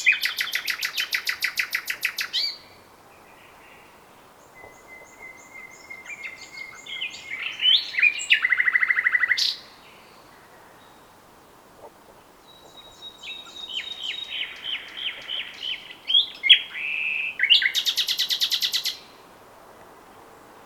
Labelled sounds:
Common Nightingale (Luscinia megarhynchos)
- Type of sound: song